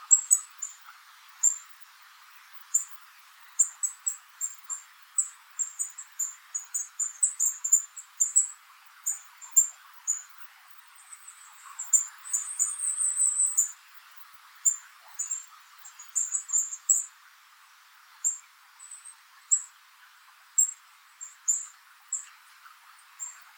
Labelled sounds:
Long-tailed Tit (Aegithalos caudatus)
- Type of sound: call